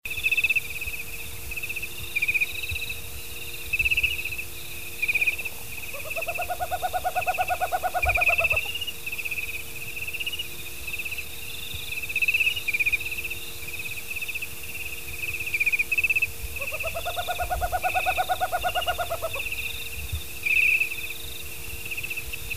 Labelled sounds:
Koepcke's Screech Owl (Megascops koepckeae)
- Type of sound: song
- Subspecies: koepckeae
- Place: Sinsicap, La Libertad, Peru
- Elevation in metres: 2490
- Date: 2004-10-13 21:00
- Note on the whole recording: Response to playback of recording, Same bird as previous recordings, presumed male, with a second bird (presumed female) hissing. Open agricultural fields with scattered Eucalyptus and quince trees. Presumed male collected later (DFL 2217)